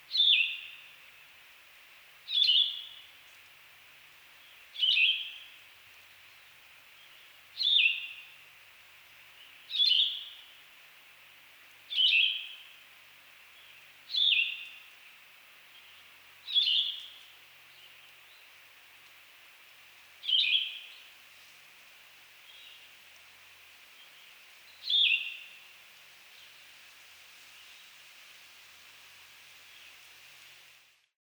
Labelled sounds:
Yellow-throated Vireo (Vireo flavifrons)
- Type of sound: song